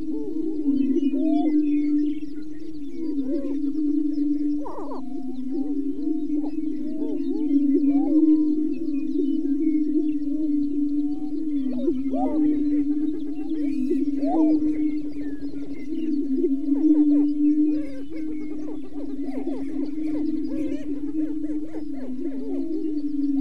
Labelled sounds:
Greater Prairie Chicken (Tympanuchus cupido)